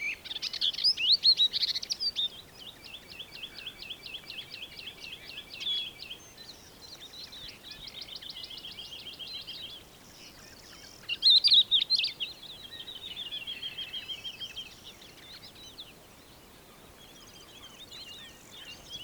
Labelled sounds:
Woodlark (Lullula arborea)
- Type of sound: song